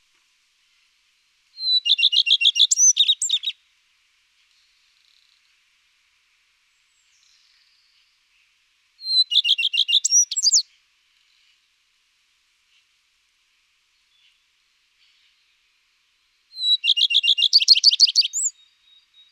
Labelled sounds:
Common Redstart (Phoenicurus phoenicurus)
- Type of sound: song